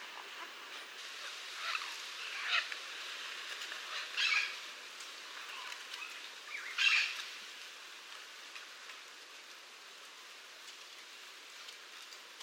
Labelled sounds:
Lilac-crowned Amazon (Amazona finschi)
- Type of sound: call